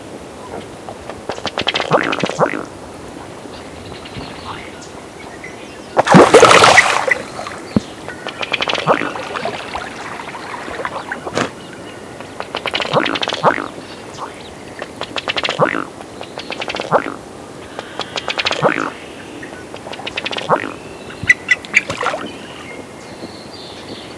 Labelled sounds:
Ruddy Duck (Oxyura jamaicensis)
- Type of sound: call
- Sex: male
- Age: adult
- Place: Fields Lake, Okanogan County, Washington, United States
- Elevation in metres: 1200
- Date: 2021-05-15 19:15
- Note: Male's in small flock of 6 birds making the call that goes along with their head bobbing display as well as the flapping of wings that is often included. Non-display call at :20 sec